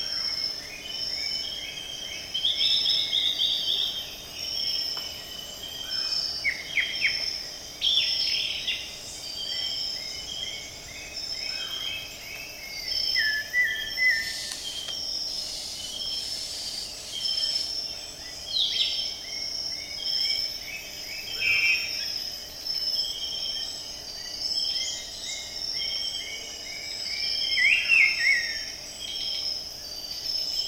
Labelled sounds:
Lawrence's Thrush (Turdus lawrencii)